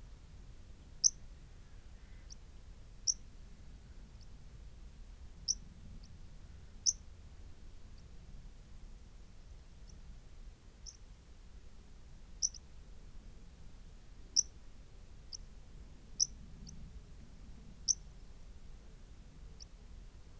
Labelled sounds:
Corn Bunting (Emberiza calandra)